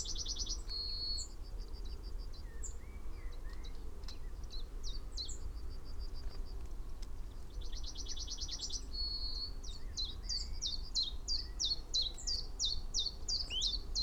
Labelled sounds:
Common Chiffchaff (Phylloscopus collybita)